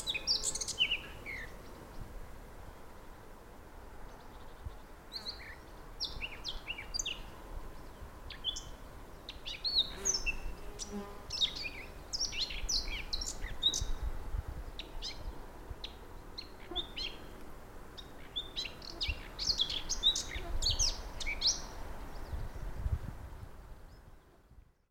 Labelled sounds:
Eurasian Blackcap (Sylvia atricapilla)
- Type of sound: song